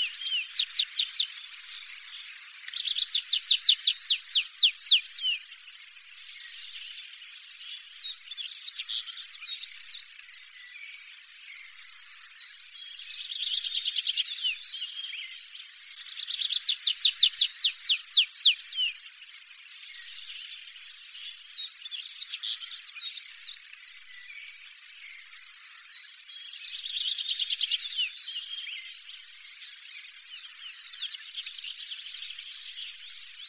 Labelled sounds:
Tree Pipit (Anthus trivialis)
- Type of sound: song